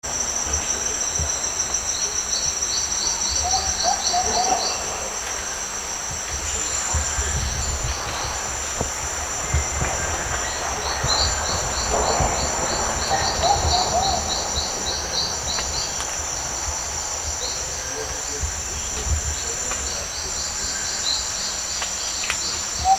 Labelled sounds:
Short-billed Pigeon (Patagioenas nigrirostris)
- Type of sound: song
- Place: Las Esquinas Rainforest Lodge, Puntarenas, Costa Rica
- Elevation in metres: 150
- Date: 2012-07-04